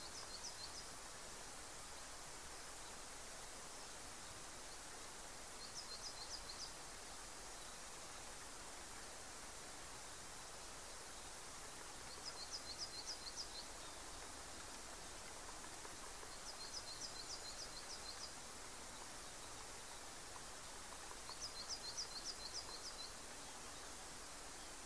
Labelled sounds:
Coal Tit (Periparus ater)